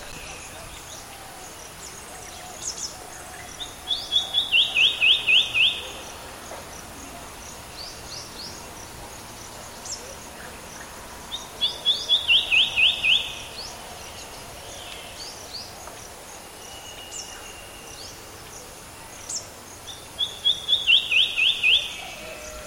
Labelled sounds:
Black-headed Cuckooshrike (Lalage melanoptera)
- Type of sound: song